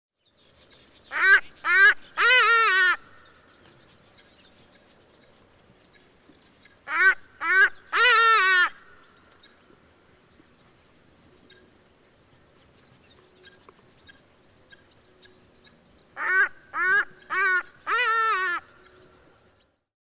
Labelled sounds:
Hadada Ibis (Bostrychia hagedash)
- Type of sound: call
- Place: Ceres area, Western Cape, South Africa
- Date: 2017-09-17 17:00